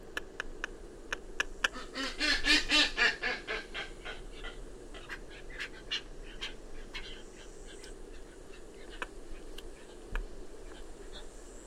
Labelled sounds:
Brown Booby (Sula leucogaster)
- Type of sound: begging call, call
- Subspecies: brewsteri
- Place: isla larga, PN Marietas, Nayarit, Mexico
- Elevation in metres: 10
- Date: 2016-09-16 17:30